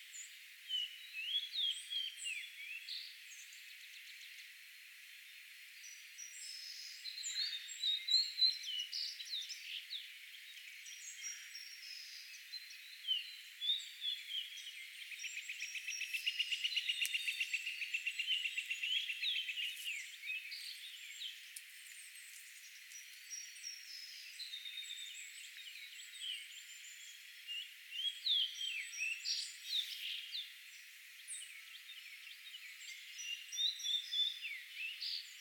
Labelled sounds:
Red Fox Sparrow (Passerella iliaca)
- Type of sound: song